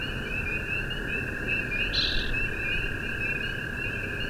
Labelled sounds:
Virginia Rail (Rallus limicola)
- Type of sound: nocturnal flight call
- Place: Township Of Cavan Monaghan (near Millbrook), Peterborough County, Ontario, Canada
- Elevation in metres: 260
- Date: 2023-05-12 03:00
- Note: Millbrook NFC station, presumed migrant